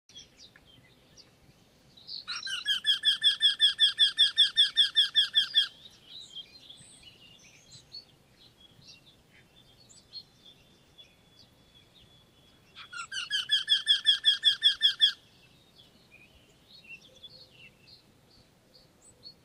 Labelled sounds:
Eurasian Wryneck (Jynx torquilla)
- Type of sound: song
- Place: Oder-Spree (near Tauche), Brandenburg, Germany
- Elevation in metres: 70
- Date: 2019-04-27 06:44